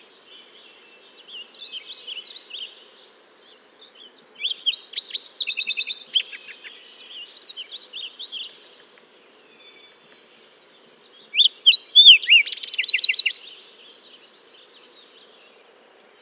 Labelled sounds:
Thick-billed Fox Sparrow (Passerella megarhyncha)
- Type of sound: song